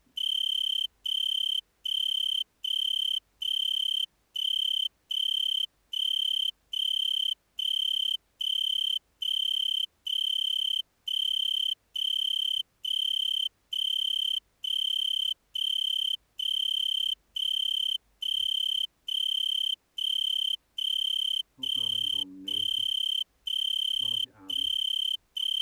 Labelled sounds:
Tree Cricket (Oecanthus pellucens)
- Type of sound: calling song